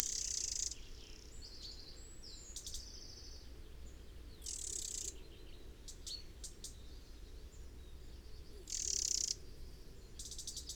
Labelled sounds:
Eurasian Wren (Troglodytes troglodytes)
- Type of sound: call
- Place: Ryedale District (near West Lutton), North Yorkshire, England, United Kingdom
- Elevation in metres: 100
- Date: 2017-06-22 07:10